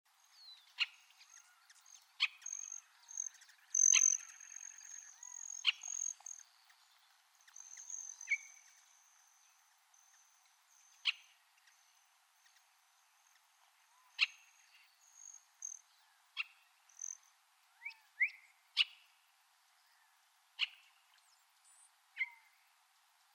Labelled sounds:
Bullock's Oriole (Icterus bullockii)
- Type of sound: call
- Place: Portal, Arizona, United States
- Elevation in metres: 1400
- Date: 2013-04-26 06:26
- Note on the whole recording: two types of calls from an adult male that sound like "cherk", one a huskier churk and the other a brighter chert